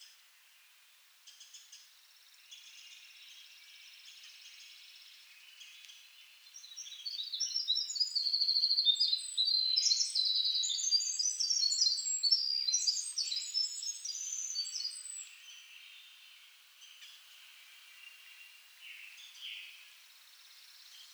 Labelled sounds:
Winter Wren (Troglodytes hiemalis)